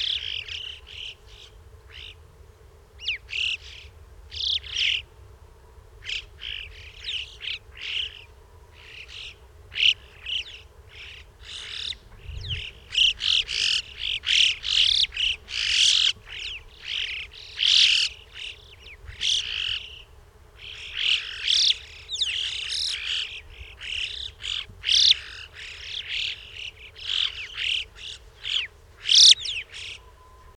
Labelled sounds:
Alpine Chough (Pyrrhocorax graculus)
- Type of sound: flight call